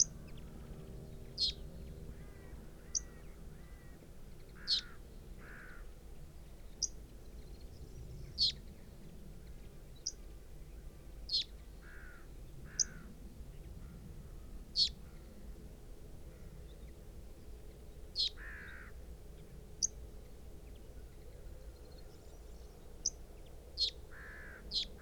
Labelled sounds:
Corn Bunting (Emberiza calandra)
- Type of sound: call